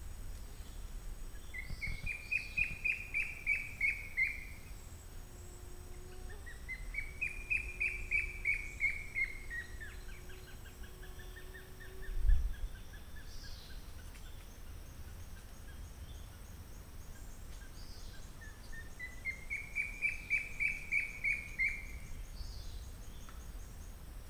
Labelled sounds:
Cocoa Woodcreeper (Xiphorhynchus susurrans)
- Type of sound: song